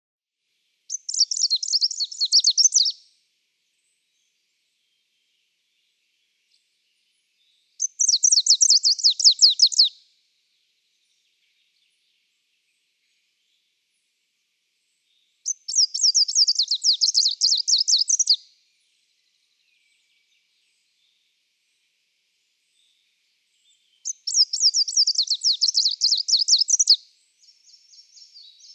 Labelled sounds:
Greenish Warbler (Phylloscopus trochiloides)
- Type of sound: song
- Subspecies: viridanus
- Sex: male
- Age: adult
- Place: Półwysep Helski, Poland
- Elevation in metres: 0
- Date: 2020-06-12 9:00
- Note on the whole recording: male nr3